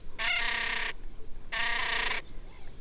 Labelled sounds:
Great Crested Grebe (Podiceps cristatus)
- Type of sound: call
- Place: Hensies, Hainaut, Wallonie, Belgium
- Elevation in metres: 20
- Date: 2020-05-24 17:00
- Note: Not filtered, Telinga Pro 5 + Mixpre 3